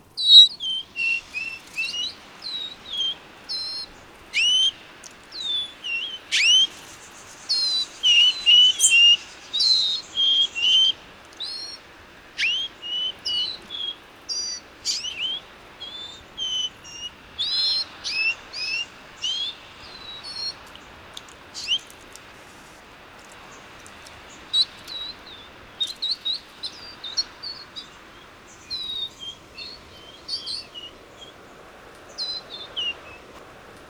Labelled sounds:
Dusky Robin (Melanodryas vittata)
- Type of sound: call